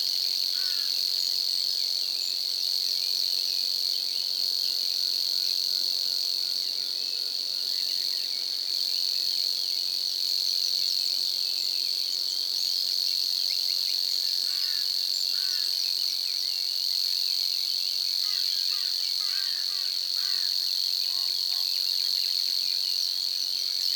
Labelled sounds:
Savi's Warbler (Locustella luscinioides)